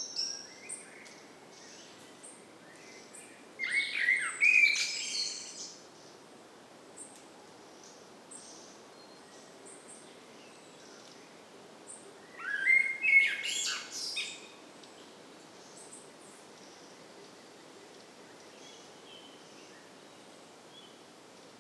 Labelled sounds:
Common Blackbird (Turdus merula)
- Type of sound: song